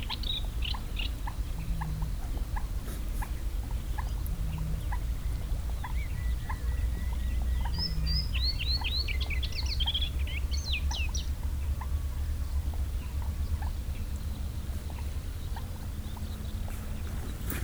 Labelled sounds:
Moustached Warbler (Acrocephalus melanopogon)
- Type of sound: song